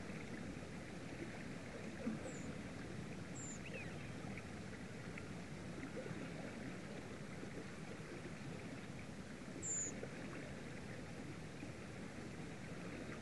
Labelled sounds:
Redwing (Turdus iliacus)
- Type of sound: nocturnal flight call
- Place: Barleycove, County Cork, Ireland
- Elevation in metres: 0
- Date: 2022-11-28 04:00